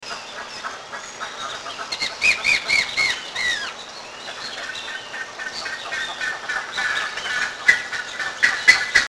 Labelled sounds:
Straight-billed Woodcreeper (Dendroplex picus)
- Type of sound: call
- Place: Hato El Cedral, Edo. Apure, Venezuela
- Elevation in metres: 50
- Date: 2012-08-12